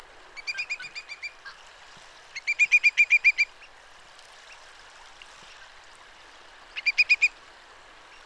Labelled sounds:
Hudsonian Whimbrel (Numenius hudsonicus)
- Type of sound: alarm call, flight call
- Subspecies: hudsonicus
- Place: Paredones, Ahome, Sinaloa, Mexico
- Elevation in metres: 0
- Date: 2020-06-25 20:30